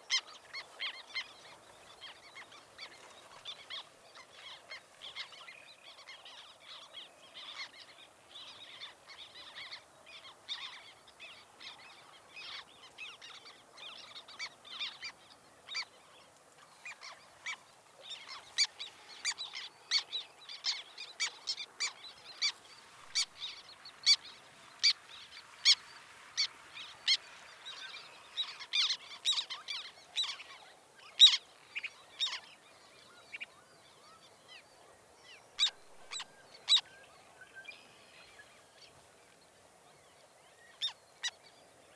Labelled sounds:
Black Tern (Chlidonias niger)